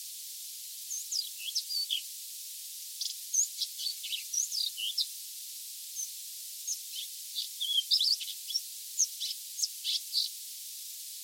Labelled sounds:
Sabota Lark (Calendulauda sabota)
- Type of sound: song